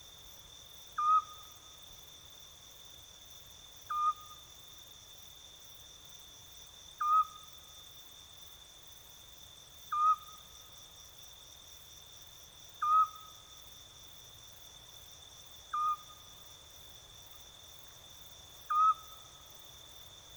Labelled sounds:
Eurasian Scops Owl (Otus scops)
- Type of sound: song